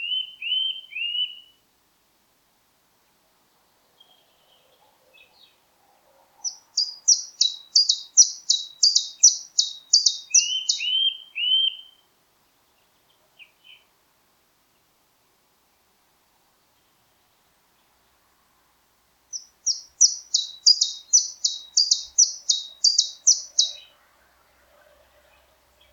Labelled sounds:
Common Chiffchaff (Phylloscopus collybita)